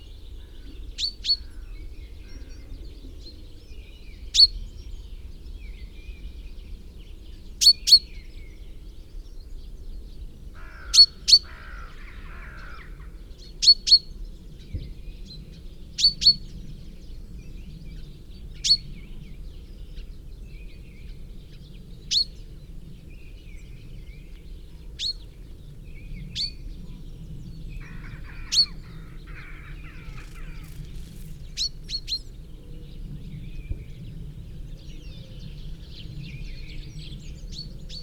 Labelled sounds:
Common Chaffinch (Fringilla coelebs)
- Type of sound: call